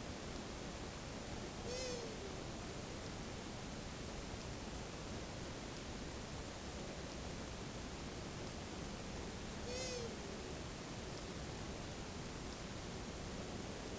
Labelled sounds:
Long-eared Owl (Asio otus)
- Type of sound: song